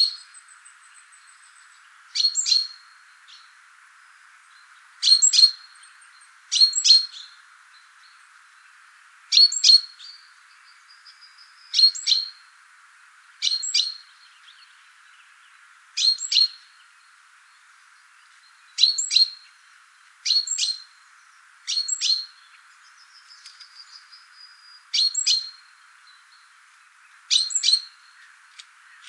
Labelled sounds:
Great Tit (Parus major)
- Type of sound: call